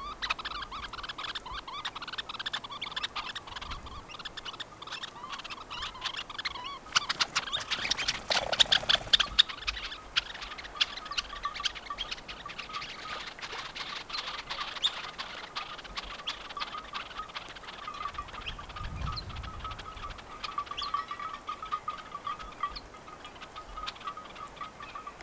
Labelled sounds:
Red-necked Phalarope (Phalaropus lobatus)